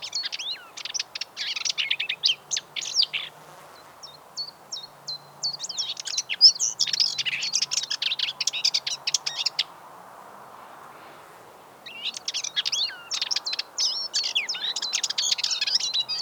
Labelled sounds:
Eastern Subalpine Warbler (Curruca cantillans)
- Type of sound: song